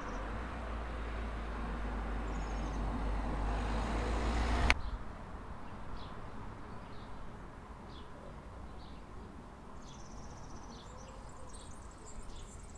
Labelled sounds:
European Serin (Serinus serinus)
- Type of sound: song